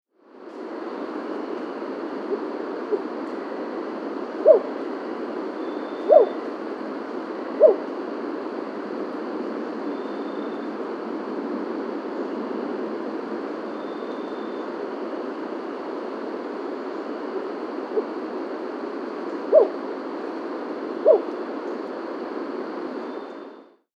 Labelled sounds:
Mottled Owl (Strix virgata)
- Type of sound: song
- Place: Tapantí NP, Cartago, Costa Rica
- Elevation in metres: 1250
- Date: 2010-03-16 05:15